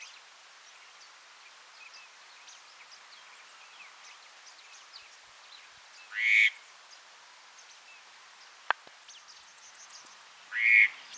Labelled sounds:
Chalk-browed Mockingbird (Mimus saturninus)
- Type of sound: call
- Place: Mucugê, Bahia, Brazil
- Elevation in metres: 950
- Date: 2022-03-25 09:15